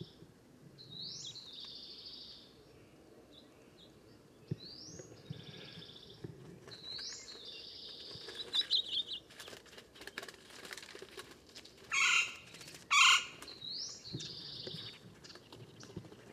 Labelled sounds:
Gila Woodpecker (Melanerpes uropygialis)